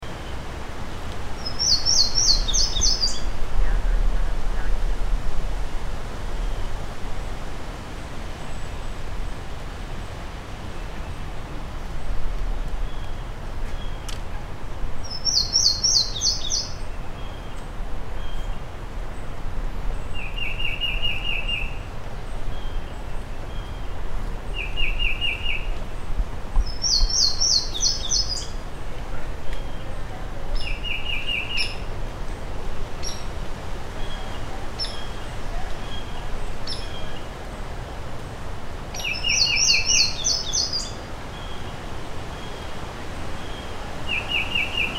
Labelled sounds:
Indigo Bunting (Passerina cyanea)
- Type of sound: song
- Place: Overland Park Arboretum & Botanical Gardens, Johnson County, Kansas, United States
- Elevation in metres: 300
- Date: 2017-05-15 11:45
- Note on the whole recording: Bird singing somewhat truncated song in woods surrounding garden area near walkway